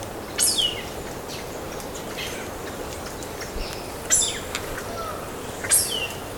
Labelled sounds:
Groove-billed Ani (Crotophaga sulcirostris)
- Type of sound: song
- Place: Tocaima, Cundinamarca, Colombia
- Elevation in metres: 400
- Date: 2018-08-19 10:00